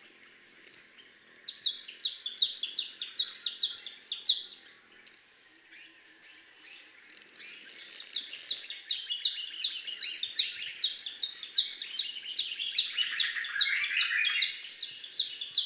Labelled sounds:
Bamboo Warbler (Locustella alfredi)
- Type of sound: song